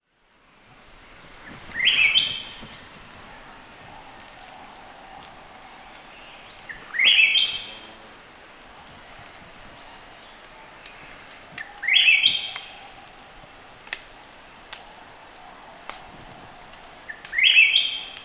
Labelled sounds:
Black-crested Bulbul (Rubigula flaviventris)
- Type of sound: song
- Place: Khlong Suan, Khlong Saeng Wildlife Sanctuary, Suratthani Province, Thailand
- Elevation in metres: 110
- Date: 2016-01-25 09:30